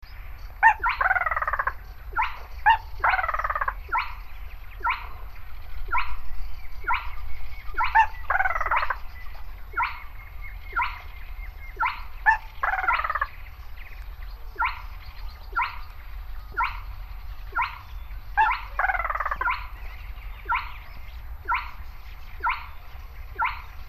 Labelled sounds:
Little Crake (Zapornia parva)
- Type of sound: call
- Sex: female
- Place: Kirkonpohja, Heinola, Finland
- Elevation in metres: 80
- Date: 1984-06-01 02:00